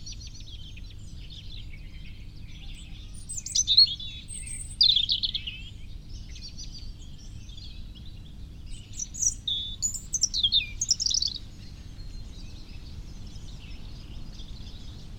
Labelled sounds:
European Robin (Erithacus rubecula)
- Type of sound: song